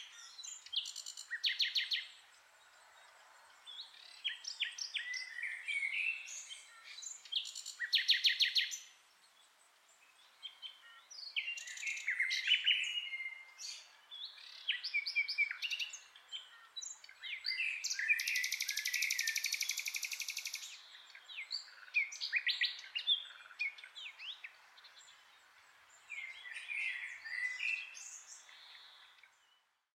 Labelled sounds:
Common Nightingale (Luscinia megarhynchos)
- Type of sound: song